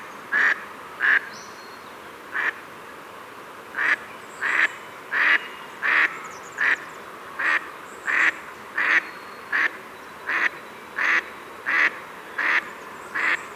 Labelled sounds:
Pacific Black Duck (Anas superciliosa)
- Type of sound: call